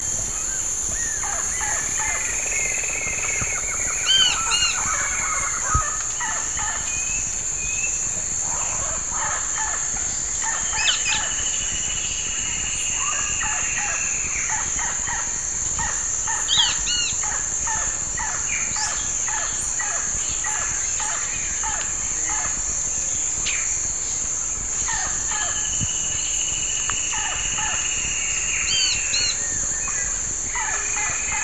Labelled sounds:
Guianan Streaked Antwren (Myrmotherula surinamensis)
- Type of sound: call, song
- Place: Lower Rio Caura area, Bolivar, Venezuela
- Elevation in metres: 50
- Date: 1997-03-26 17:00
- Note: ID certainty 100%. (Archiv. tape 55 side B track 8 seq. B)